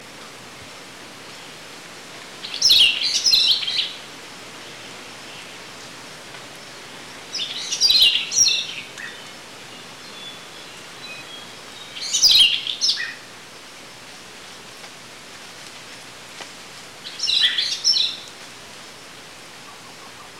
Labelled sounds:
Black-headed Nightingale-Thrush (Catharus mexicanus)
- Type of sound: song
- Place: Rancho El Cielo, Tamaulipas, Mexico
- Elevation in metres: 1000
- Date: 2000-06-04 10:00
- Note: ID certainty 100%. (Archiv. tape 103 side A track 16 seq. A)